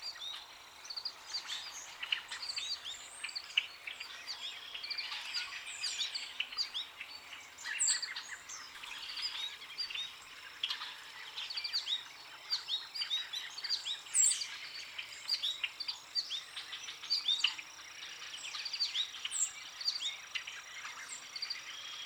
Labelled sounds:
American Goldfinch (Spinus tristis)